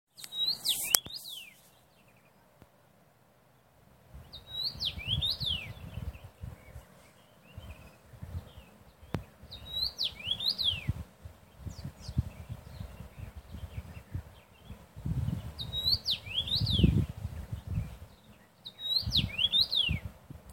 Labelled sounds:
Common Rosefinch (Carpodacus erythrinus)
- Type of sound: song
- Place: Polja, Mojkovac, Montenegro
- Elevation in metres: 800
- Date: 2014-07-04 14:00